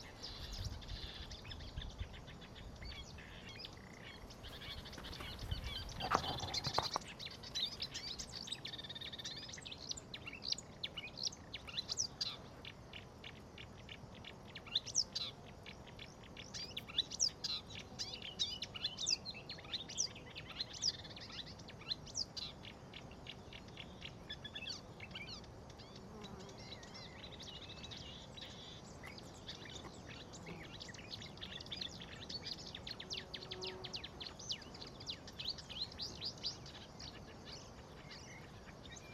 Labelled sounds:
Marsh Warbler (Acrocephalus palustris)